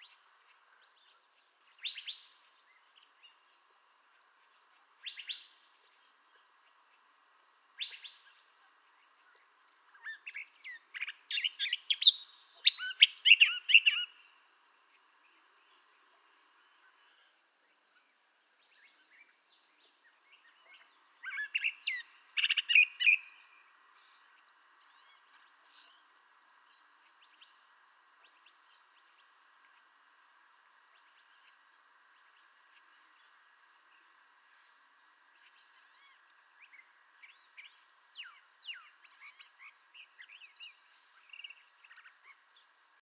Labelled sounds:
Curve-billed Thrasher (Toxostoma curvirostre)